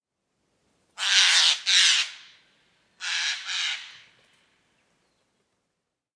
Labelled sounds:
Eurasian Jay (Garrulus glandarius)
- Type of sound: call
- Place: Sönnerstgrundet, Umeå, Västerbottens län, Sweden
- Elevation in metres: 0
- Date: 2021-08-30 06:00